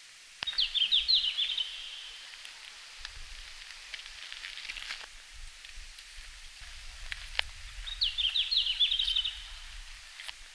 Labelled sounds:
Red-flanked Bluetail (Tarsiger cyanurus)
- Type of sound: song